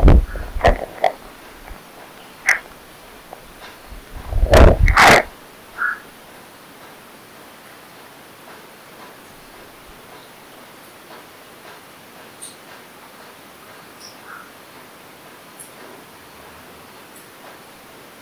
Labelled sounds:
Black-crowned Night Heron (Nycticorax nycticorax)
- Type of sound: flight call